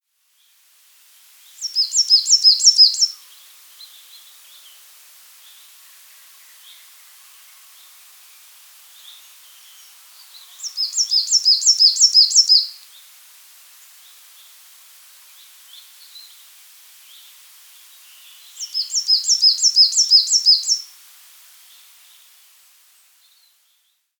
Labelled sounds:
Coal Tit (Periparus ater)
- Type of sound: song
- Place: Frosta, Nord-Trøndelag, Norway
- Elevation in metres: 0
- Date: 2015-04-20 08:30